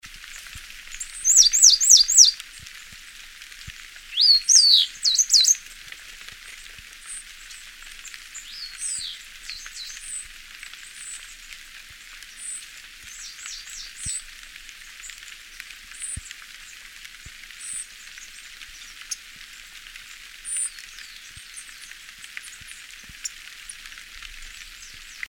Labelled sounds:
Tricolored Brushfinch (Atlapetes tricolor)
- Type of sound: song
- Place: Urubamba, Cuzco, Peru
- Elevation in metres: 2400
- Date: 2016-09-25 13:30